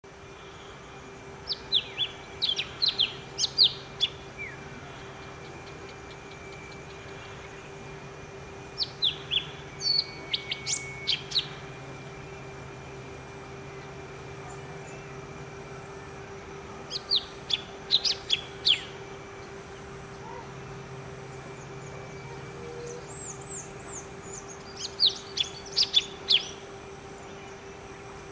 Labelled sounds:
Golden-fronted Leafbird (Chloropsis aurifrons)
- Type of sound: call
- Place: Badagabettu, Udupi, Karnataka, India
- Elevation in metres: 30
- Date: 2018-09-10 08:00